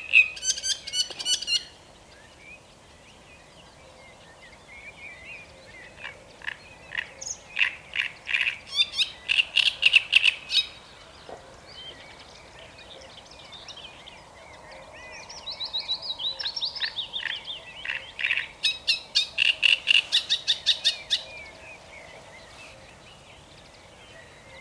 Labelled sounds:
Great Reed Warbler (Acrocephalus arundinaceus)
- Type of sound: song